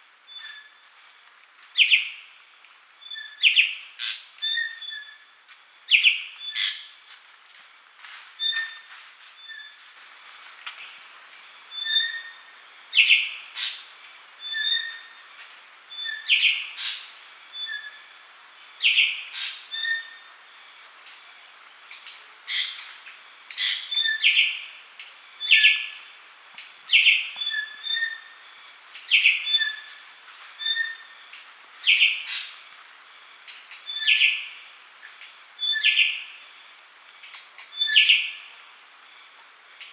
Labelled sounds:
Hair-crested Drongo (Dicrurus hottentottus)
- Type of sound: call